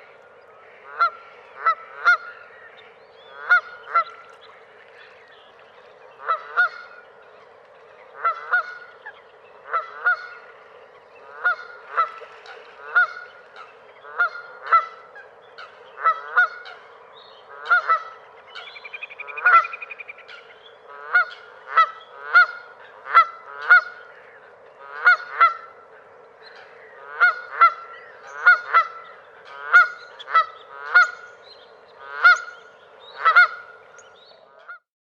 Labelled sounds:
Canada Goose (Branta canadensis)
- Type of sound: call